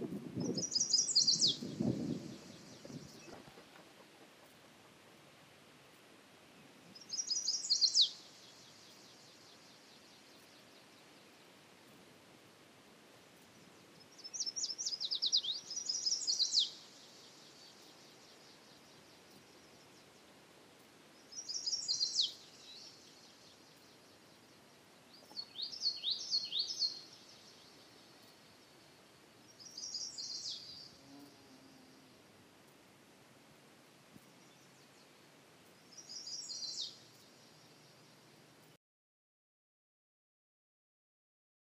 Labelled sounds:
Chestnut-sided Warbler (Setophaga pensylvanica)
- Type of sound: song